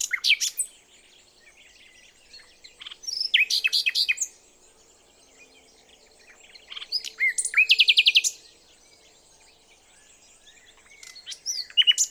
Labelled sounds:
Common Nightingale (Luscinia megarhynchos)
- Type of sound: song